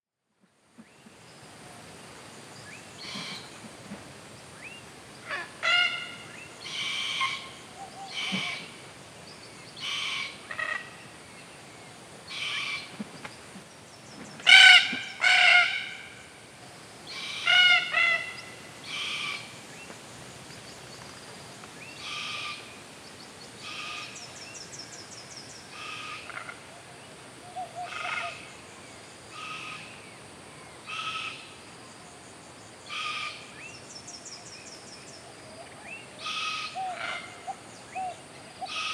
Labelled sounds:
Red-tailed Black Cockatoo (Calyptorhynchus banksii)
- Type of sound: call
- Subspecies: banksii
- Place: Twelve Mile Lagoon, Lakefield National Park, Queensland, Australia
- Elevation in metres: 50
- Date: 2018-09-04 17:30